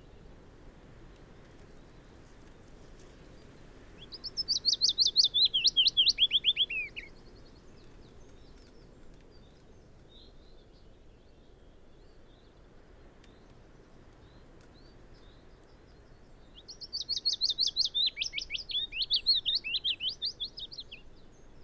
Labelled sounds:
Willow Warbler (Phylloscopus trochilus)
- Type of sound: song